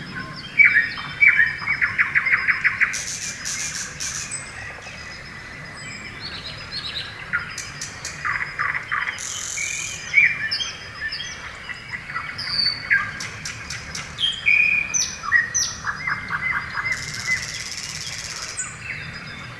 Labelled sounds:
Thrush Nightingale (Luscinia luscinia)
- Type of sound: song